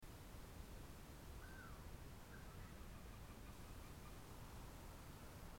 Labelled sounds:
Great Spotted Cuckoo (Clamator glandarius)
- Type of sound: nocturnal flight call
- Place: Leno, Provincia di Brescia, Lombardia, Italy
- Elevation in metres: 70
- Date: 2021-04-26 02:00